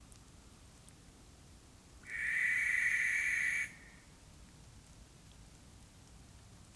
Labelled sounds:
Western Barn Owl (Tyto alba)
- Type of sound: call
- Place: Great Britain (near Hessay), York, England, United Kingdom
- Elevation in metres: 20
- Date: 2020-11-11 01:30
- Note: unprocessed